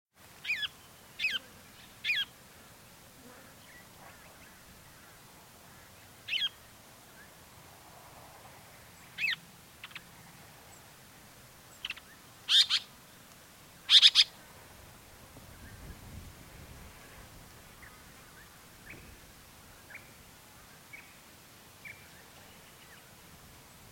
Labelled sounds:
Black-faced Woodswallow (Artamus cinereus)
- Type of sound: call
- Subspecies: melanops
- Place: Roebuck Plains Station, Western Australia, Australia
- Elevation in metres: 10
- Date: 2018-07-26 10:16
- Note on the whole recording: Group of three on edge of plains and shrubland. Calls amplified a touch, with lower frequencies reduced